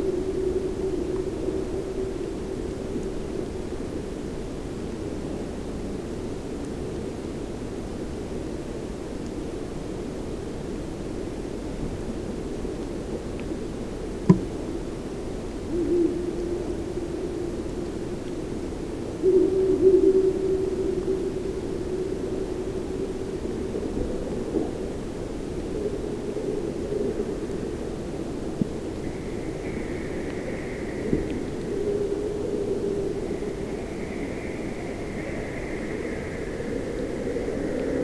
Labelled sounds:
Ural Owl (Strix uralensis)